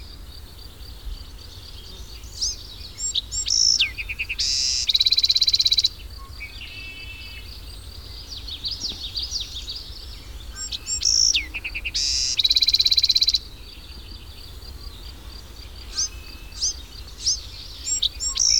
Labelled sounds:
Bewick's Wren (Thryomanes bewickii)
- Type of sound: song